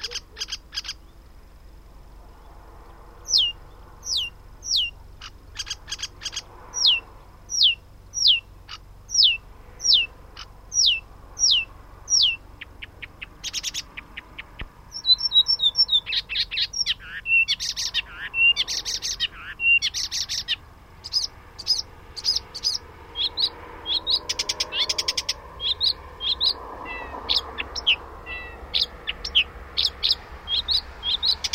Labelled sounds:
Blyth's Reed Warbler (Acrocephalus dumetorum)
- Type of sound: song